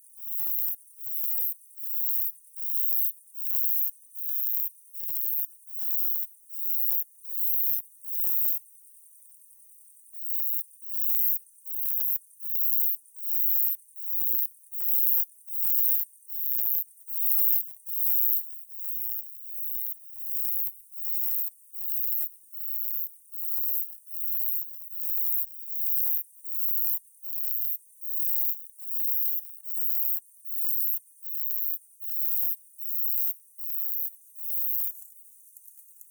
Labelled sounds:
Uromenus brevicollis
- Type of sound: calling song
- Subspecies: insularis
- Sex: male
- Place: SS 126 Genna Bogai, Sud Sardegna, Sardegna, Italy
- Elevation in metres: 550
- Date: 2013-08-29 22:30